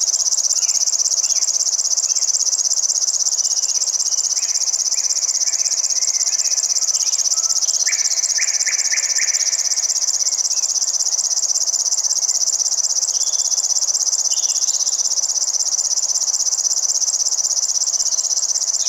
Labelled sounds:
River Warbler (Locustella fluviatilis)
- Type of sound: song